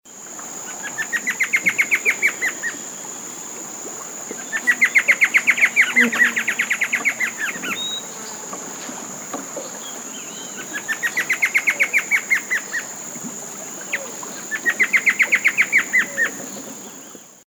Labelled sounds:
Large-billed Antwren (Herpsilochmus longirostris)
- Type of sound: call, song
- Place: Rio Araguaia. Caseara, Brazil
- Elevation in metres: 170
- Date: 2002-01-26 16:39
- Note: In a large tree on an island in the Rio Araguaia. Pair, after playback of pre-recorded song